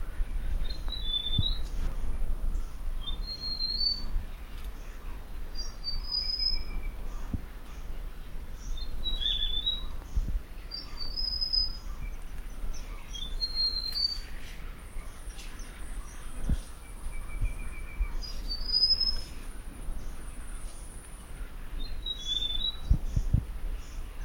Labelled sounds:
Mountain Tailorbird (Phyllergates cucullatus)
- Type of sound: song
- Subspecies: coronatus
- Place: Hempeupet, Barail Hills south of Jatinga / Haflong, North Cachar, Assam, India
- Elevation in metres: 1700
- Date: 2015-03-08 12:00